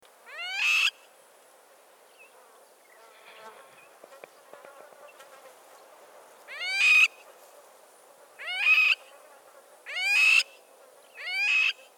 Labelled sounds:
Crowned Lapwing (Vanellus coronatus)
- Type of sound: call
- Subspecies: coronatus
- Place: Tarangire National Park, Tanzania
- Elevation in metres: 1200
- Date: 2017-10-30 10:35